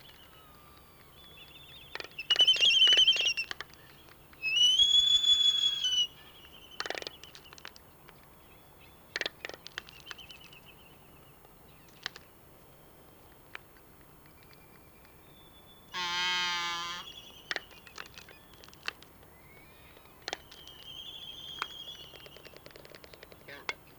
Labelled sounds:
Laysan Albatross (Phoebastria immutabilis)